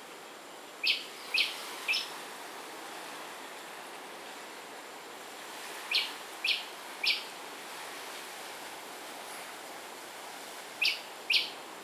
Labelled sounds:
Grey-eared Honeyeater (Lichmera incana)
- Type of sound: song